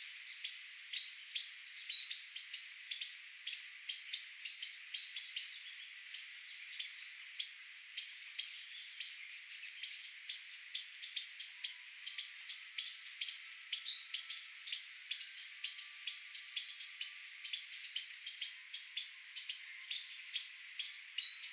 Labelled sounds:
Olive-backed Sunbird (Cinnyris jugularis)
- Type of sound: call